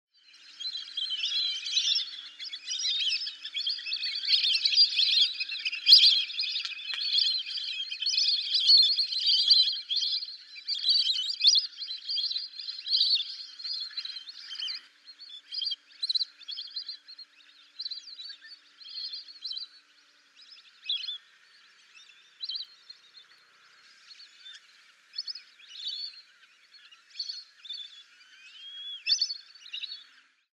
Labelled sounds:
Lesser Whistling Duck (Dendrocygna javanica)
- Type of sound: call
- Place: Near Chouldari, South Andaman County, Andaman and Nicobar Islands, India
- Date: 2017-04-23 15:00